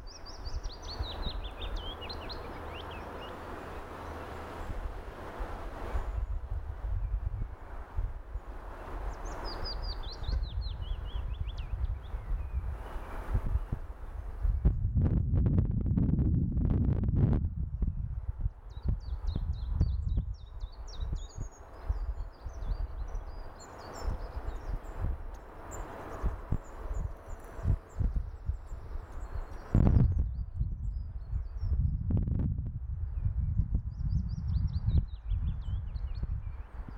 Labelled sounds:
Willow Warbler (Phylloscopus trochilus)
- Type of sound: song